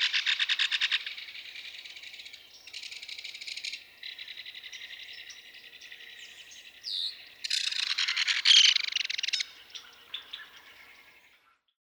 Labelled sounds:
Belted Kingfisher (Megaceryle alcyon)